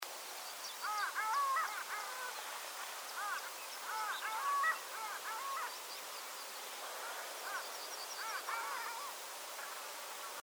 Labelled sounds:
Long-tailed Duck (Clangula hyemalis)
- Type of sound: song
- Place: Virtsu, Pärnu County, Estonia
- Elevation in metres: 0
- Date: 2018-05-10 10:00